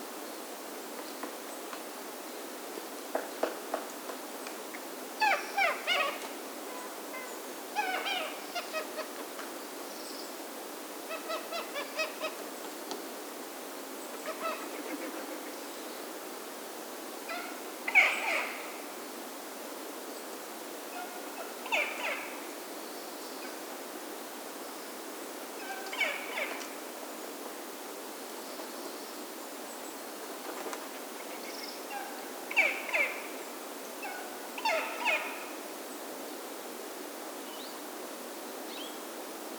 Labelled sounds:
Magellanic Woodpecker (Campephilus magellanicus)